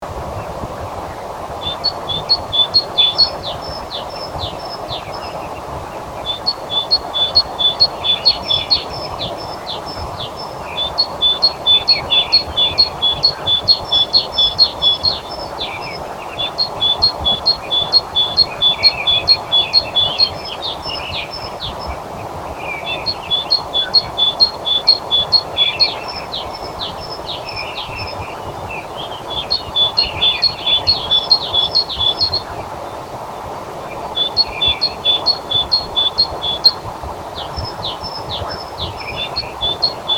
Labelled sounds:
Great Tit (Parus major)
- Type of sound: song
- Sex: male
- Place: Martviloto, Strelcha, Pazardzhik Province, Bulgaria
- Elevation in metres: 480
- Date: 2015-05-26 18:11
- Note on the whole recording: 2 types of calls. Murmur of a river